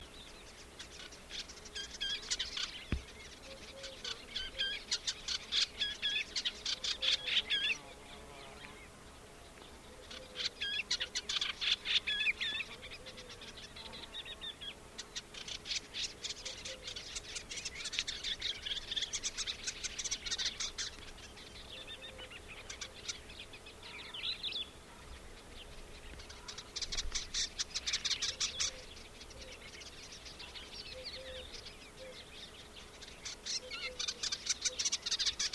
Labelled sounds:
Eastern Olivaceous Warbler (Iduna pallida)
- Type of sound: song
- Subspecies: reiseri
- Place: Province de Ouarzazate, Drâa-Tafilalet, Morocco
- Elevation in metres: 1100
- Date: 2017-04-08 08:00